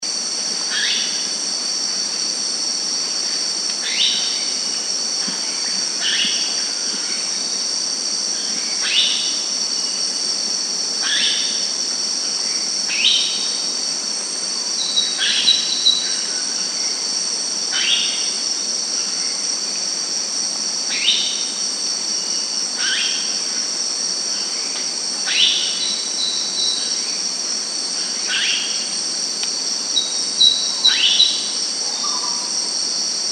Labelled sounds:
Orange-cheeked Parrot (Pyrilia barrabandi)
- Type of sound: call
- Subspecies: barrabandi
- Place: Shiripuno Amazon Lodge, Huaorani reserve, border of Orellana and Pastaza, Ecuador
- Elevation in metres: 240
- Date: 2007-05-12 16:13
- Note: Single bird perched